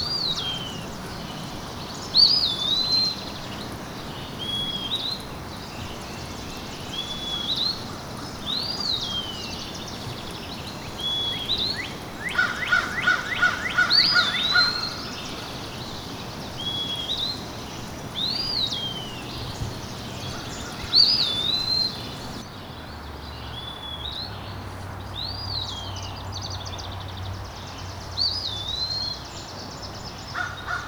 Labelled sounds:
Eastern Wood Pewee (Contopus virens)
- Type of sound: song